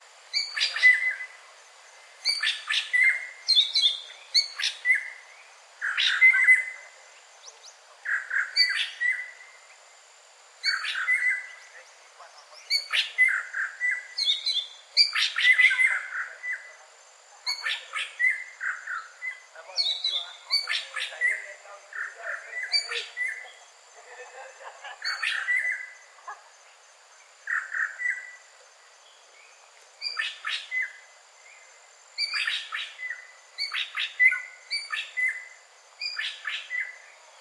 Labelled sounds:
Greater Racket-tailed Drongo (Dicrurus paradiseus)
- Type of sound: call
- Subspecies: brachyphorus
- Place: Fraser's Hill, Pahang, Malaysia
- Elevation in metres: 1200
- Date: 2013-12-25 10:00